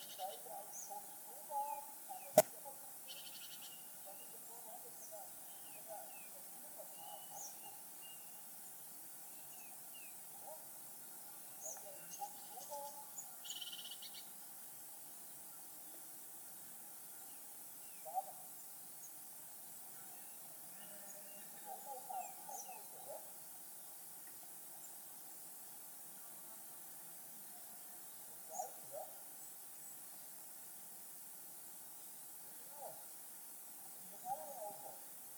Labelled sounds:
Hawfinch (Coccothraustes coccothraustes)
- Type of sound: call